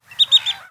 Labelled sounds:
Wood Sandpiper (Tringa glareola)
- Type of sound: call
- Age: adult
- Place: Neeracherried ZH, Switzerland
- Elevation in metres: 400
- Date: 2020-04-26 09:00